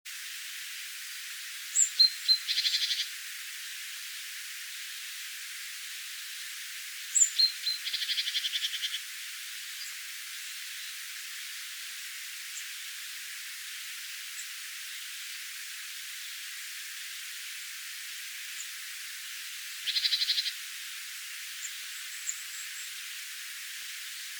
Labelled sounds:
Great Tit (Parus major)
- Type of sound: alarm call
- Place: Augsburg, Siebentischwald, Siebenbrunner Quellflur, Germany
- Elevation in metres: 500
- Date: 2012-12-06 08:00